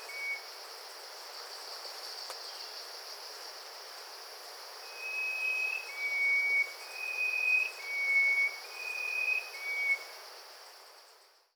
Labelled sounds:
Chestnut-breasted Wren (Cyphorhinus thoracicus)
- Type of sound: song